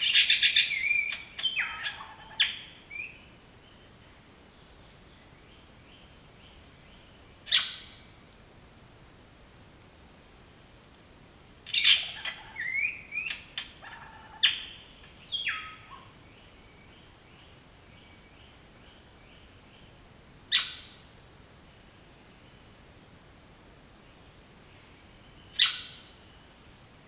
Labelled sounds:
Tooth-billed Bowerbird (Scenopoeetes dentirostris)
- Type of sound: song